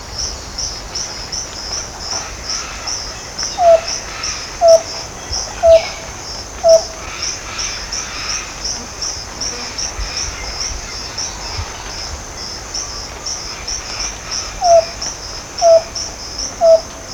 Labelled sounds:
Amazonian Antpitta (Hylopezus berlepschi)
- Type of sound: call
- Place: Madidi National Park, Bolivia
- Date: 2001-11-30
- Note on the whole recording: dawn. Response to playback. Bird approached on playback. long series of call-notes. Habitat: Evergreen lowland forest, Terra firme forest. Ref: CR02B646